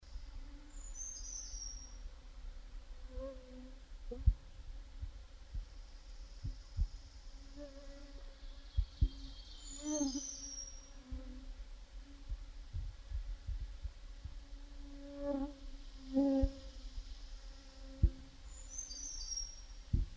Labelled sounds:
Brown Creeper (Certhia americana)
- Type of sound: song
- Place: Opportunity No. 17, Division No. 17, Alberta, Canada
- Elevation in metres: 500
- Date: 2014-06-24 07:47